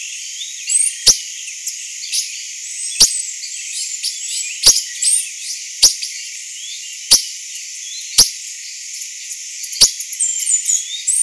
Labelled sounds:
Silver-beaked Tanager (Ramphocelus carbo)
- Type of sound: call
- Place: Provincia de Paucartambo, Cuzco, Peru
- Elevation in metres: 750
- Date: 2018-10-28 12:30